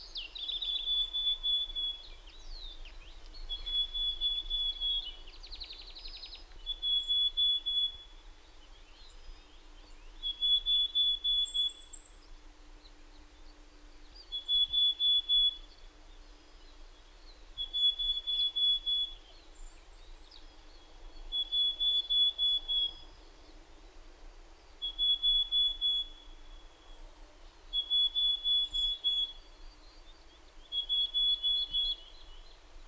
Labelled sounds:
Willow Tit (Poecile montanus)
- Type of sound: song